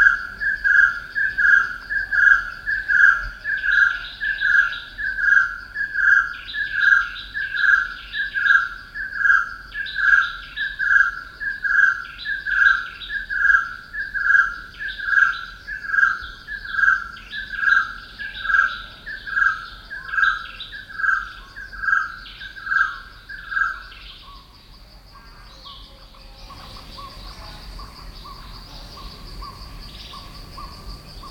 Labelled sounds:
Green-legged Partridge (Tropicoperdix chloropus)
- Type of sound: call